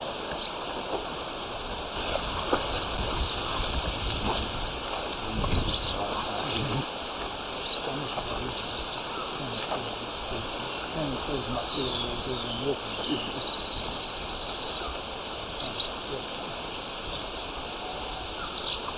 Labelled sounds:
Tree Martin (Petrochelidon nigricans)
- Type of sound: flight call
- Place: Apui, Alor, Indonesia
- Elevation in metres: 1100
- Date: 2014-10-10 10:30